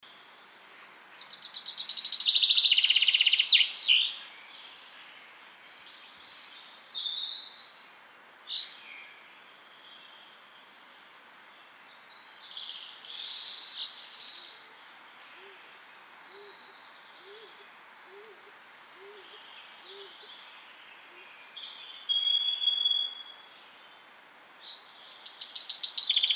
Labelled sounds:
Common Chaffinch (Fringilla coelebs)
- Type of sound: song
- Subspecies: gengleri
- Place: Hartley Woods, Sevenoaks District, Kent, England, United Kingdom
- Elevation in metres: 90
- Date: 2018-05-08 07:58